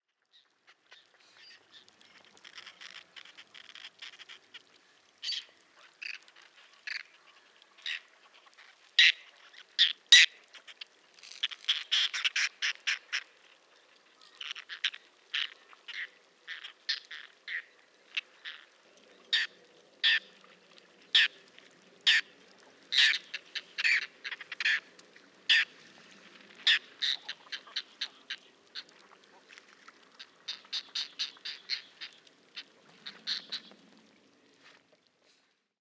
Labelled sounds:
Whiskered Tern (Chlidonias hybrida)
- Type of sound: call, flight call
- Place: Poroszló, Füzesabony District, Heves County, Hungary
- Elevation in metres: 80
- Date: 2021-07-12 14:31